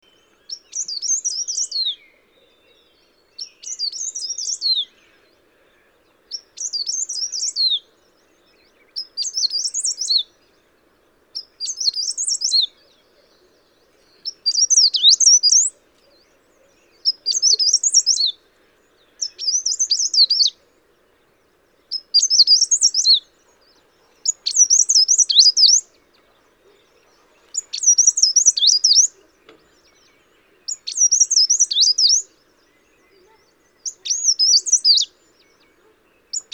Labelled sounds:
Grey-hooded Warbler (Phylloscopus xanthoschistos)
- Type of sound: song
- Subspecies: xanthoschistos
- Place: Devalsari, Uttarakhand, India
- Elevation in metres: 1640
- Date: 2018-03-17 06:06
- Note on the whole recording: Semi-dark still, this is one of a series of three recordings of the same individual